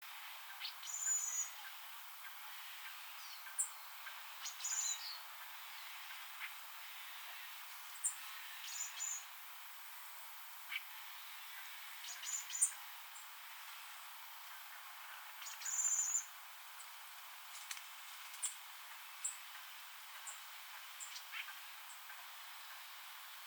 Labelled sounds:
Song Thrush (Turdus philomelos)
- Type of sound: call, flight call
- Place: Mława (near Mlawa), Mława County, Masovian Voivodeship, Poland
- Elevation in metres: 140
- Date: 2013-08-05 11:30